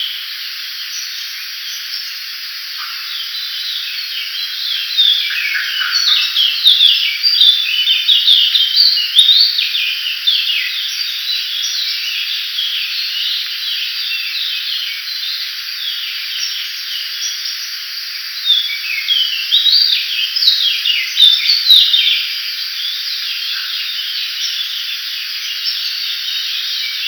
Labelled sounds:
Pemba White-eye (Zosterops vaughani)
- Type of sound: song
- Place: Pemba North, Ngezi Forest edge, Tanzania
- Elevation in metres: 35
- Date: 2021-01-16 06:09